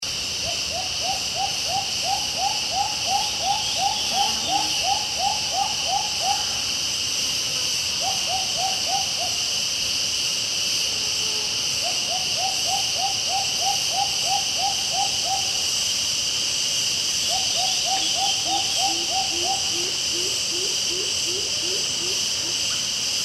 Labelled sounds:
Amboyna Cuckoo-Dove (Macropygia amboinensis)
- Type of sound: song
- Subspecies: cinereiceps
- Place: Varirata National Park, National Capital District, Papua New Guinea
- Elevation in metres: 750
- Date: 2007-01-01 09:00
- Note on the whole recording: Not seen. Ref.: NK (A 39-47)